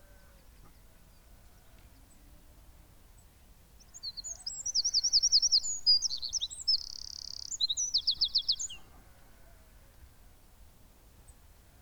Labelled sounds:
Eurasian Wren (Troglodytes troglodytes)
- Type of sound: song
- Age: adult
- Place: Great Britain (near Loxley), South Yorkshire, England, United Kingdom
- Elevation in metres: 170
- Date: 2020-04-27 19:00